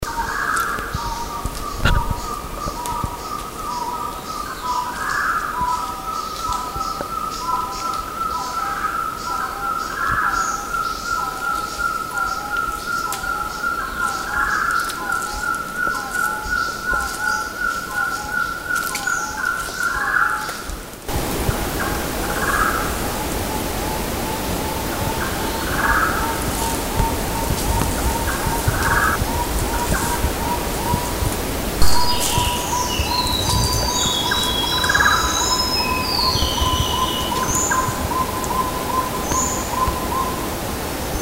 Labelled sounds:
Red-breasted Partridge (Arborophila hyperythra)
- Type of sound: Song
- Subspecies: erythrophrys
- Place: Mount Kinabalu, Bukit Ular trail, Sabah, Borneo, Malaysia
- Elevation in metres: 1800
- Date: 2009-08-15
- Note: Two birds close duetting then a distant bird responding. Some leaf rustling too